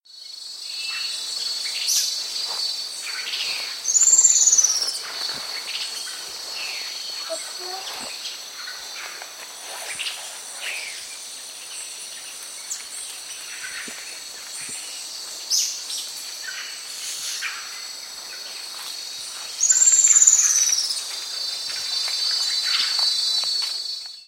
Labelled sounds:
Brown-bellied Stipplethroat (Epinecrophylla gutturalis)
- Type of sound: song
- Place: Montsinéry, sentier du bagne des Annamites, French Guiana
- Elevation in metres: 20
- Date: 2019-10-05 10:30